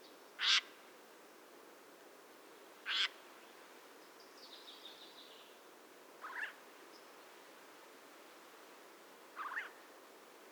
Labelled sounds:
Eurasian Jay (Garrulus glandarius)
- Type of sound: call